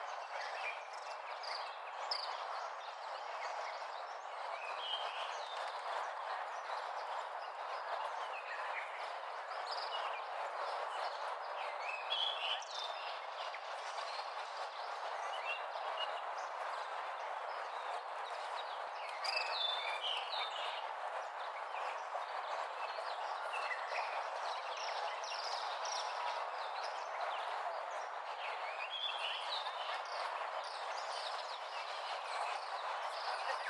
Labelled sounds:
African Palm Swift (Cypsiurus parvus)
- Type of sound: flight call
- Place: Durban Metro (near Berea), Durban Metro, KwaZulu-Natal, South Africa
- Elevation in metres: 10
- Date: 2016-09-15 15:00
- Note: Several swifts seen calling while in flight above the palm trees in the botanic gardens. Their call is the soft 'trrrrrr" call heard in the recording. Wind filtered out of the recording